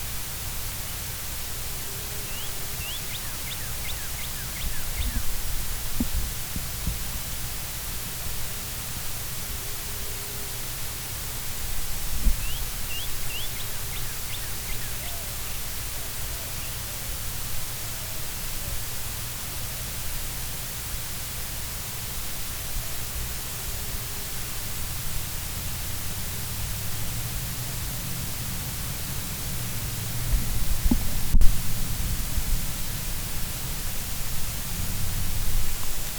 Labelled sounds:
Northern Cardinal (Cardinalis cardinalis)
- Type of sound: song